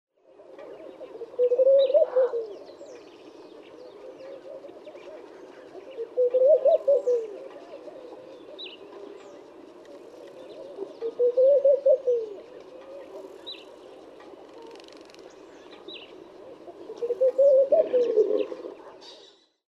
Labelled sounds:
Laughing Dove (Spilopelia senegalensis)
- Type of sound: song
- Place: Punda Maria area, Kruger National Park, Limpopo, South Africa
- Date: 2013-02-07 07:00